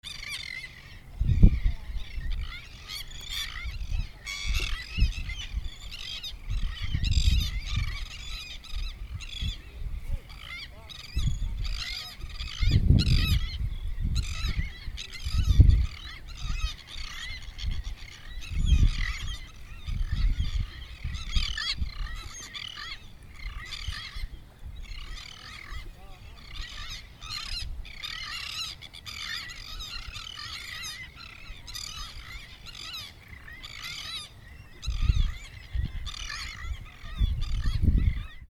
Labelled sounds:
West African Crested Tern (Thalasseus albididorsalis)
- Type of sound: call
- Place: Lagune de Somone, Senegal
- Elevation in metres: 0
- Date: 2012-07-14 11:00